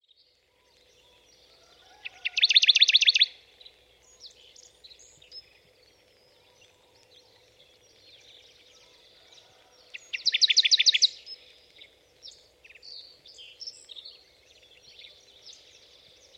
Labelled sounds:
Radde's Warbler (Phylloscopus schwarzi)
- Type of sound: song
- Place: Muchinka, Russian Federation
- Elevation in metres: 160
- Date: 2016-05-19 05:54